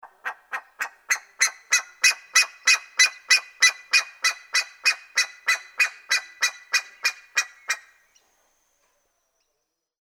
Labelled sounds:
Buff-necked Ibis (Theristicus caudatus)
- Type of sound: canto
- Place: Eco Pousada Rio dos Touros, Brazil
- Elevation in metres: 1320
- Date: 2019-05-21 17:25